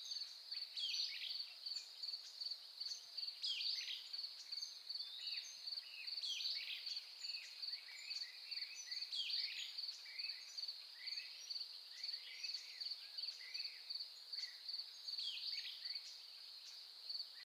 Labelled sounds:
Sulphur-bellied Flycatcher (Myiodynastes luteiventris)
- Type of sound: dawn song